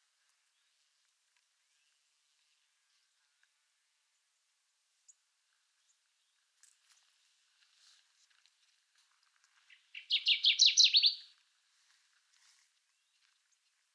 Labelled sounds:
Kirtland's Warbler (Setophaga kirtlandii)
- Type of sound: song